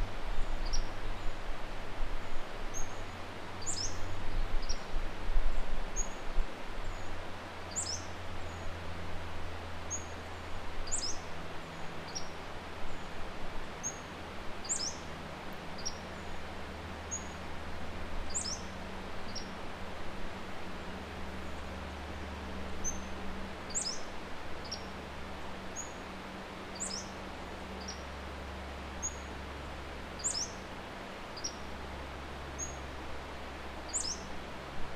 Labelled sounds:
Pacific-slope Flycatcher (Empidonax difficilis)
- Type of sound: song